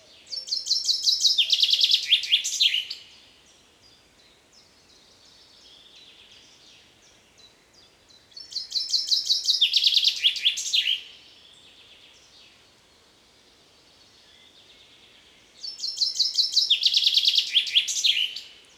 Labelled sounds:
Common Chaffinch (Fringilla coelebs)
- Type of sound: song